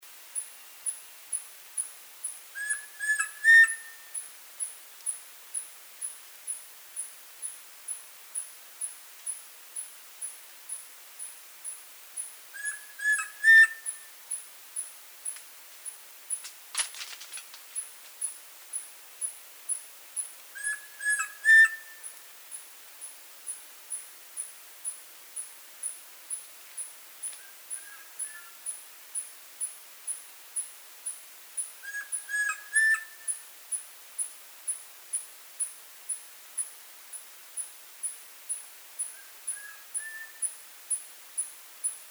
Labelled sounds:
Rusty-tinged Antpitta (Grallaria przewalskii)
- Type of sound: song
- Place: Camp Runamok, Bosque de Proteccion Alto Mayo, San Martin, Peru
- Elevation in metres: 1900
- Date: 2002-07-18 11:30